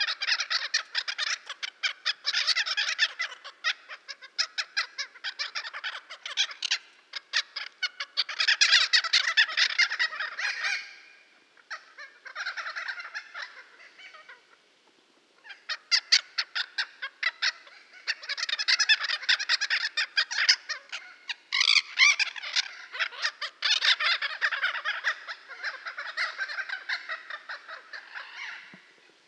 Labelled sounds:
Thick-billed Parrot (Rhynchopsitta pachyrhyncha)
- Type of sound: call